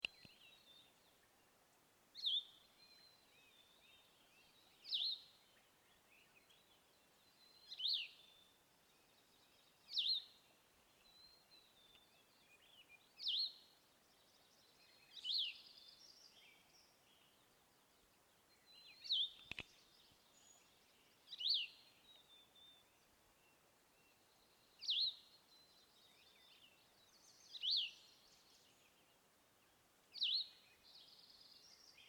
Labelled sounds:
Cassin's Vireo (Vireo cassinii)
- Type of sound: song
- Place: Mt. Haggin WMA - German Gulch access, Silver Bow County, Montana, United States
- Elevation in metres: 1700
- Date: 2013-07-09 07:56
- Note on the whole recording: Natural song from a male periodically foraging and singing in an aspen. Recording not modified